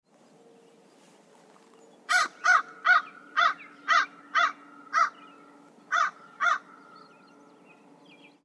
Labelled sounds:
American Crow (Corvus brachyrhynchos)
- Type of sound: call
- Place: Sacré-Coeur, La Haute-Côte-Nord, Québec, Canada
- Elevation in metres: 110
- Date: 2015-06-20 05:50